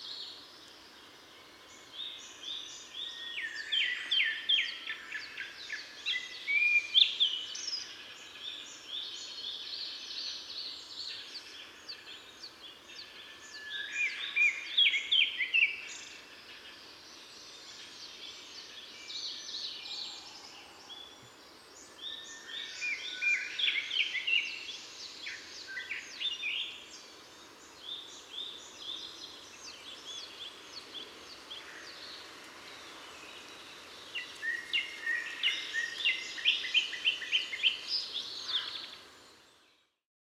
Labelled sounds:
Japanese Thrush (Turdus cardis)
- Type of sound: song